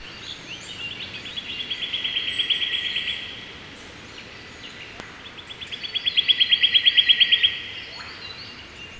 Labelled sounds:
White-throated Treecreeper (Cormobates leucophaea)
- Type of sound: call
- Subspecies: leucophaea
- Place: Newnes Plateau, New South Wales, Australia
- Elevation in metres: 1100
- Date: 2013-08-31 16:30
- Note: trilling call